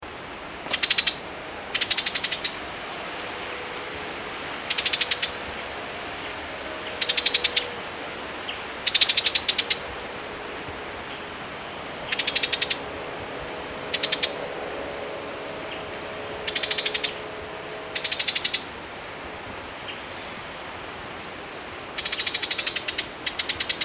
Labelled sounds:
Fawn-breasted Wren (Cantorchilus guarayanus)
- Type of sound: call
- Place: Puerto Hamburgo, Riberalta, Beni, Bolivia
- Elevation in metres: 130
- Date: 2018-07-22 08:00